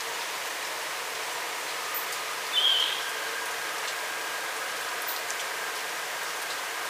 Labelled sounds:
Water Rail (Rallus aquaticus)
- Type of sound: nocturnal flight call
- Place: Montpellier, Hérault, Occitanie, France
- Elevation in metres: 40
- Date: 2023-05-15 03:51